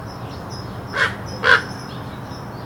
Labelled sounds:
Northern Raven (Corvus corax)
- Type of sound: flight call
- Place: Los Angeles, Los Angeles County, California, United States
- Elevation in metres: 190
- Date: 2022-05-16 05:30